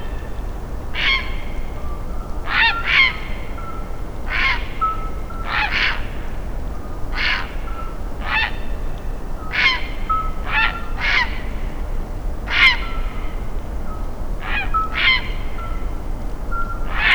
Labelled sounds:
Grey Heron (Ardea cinerea)
- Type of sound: nocturnal flight call